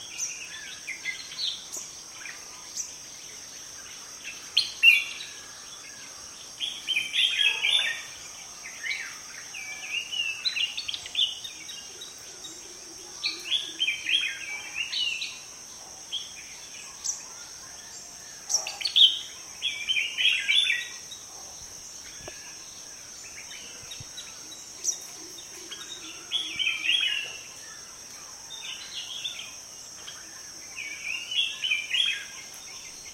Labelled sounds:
Red-whiskered Bulbul (Pycnonotus jocosus)
- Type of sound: song
- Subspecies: fuscicaudatus
- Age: adult
- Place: Amba, Shahuwadi Taluka, Kolhapur, India
- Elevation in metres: 600
- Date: 2011-06-05 06:30